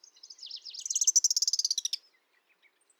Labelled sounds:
Styan's Grasshopper Warbler (Helopsaltes pleskei)
- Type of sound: call
- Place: Izu Cape, Miyakejima, Japan
- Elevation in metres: 20
- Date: 2009-06-09 07:30
- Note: 1m-high, dense coastal grassland with herbs and small shrubs. Normalised, 8dB NR, 24dB HP 1kHz. Same bird as XC756809 and XC756811